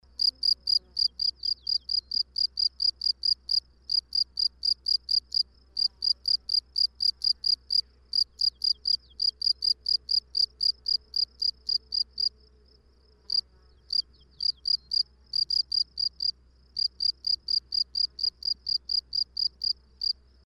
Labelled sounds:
Field Cricket (Gryllus campestris)
- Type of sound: calling song
- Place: Coll de la Creueta, El Berguedà, Catalunya, Spain
- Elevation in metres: 1900
- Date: 2020-07-10 12:00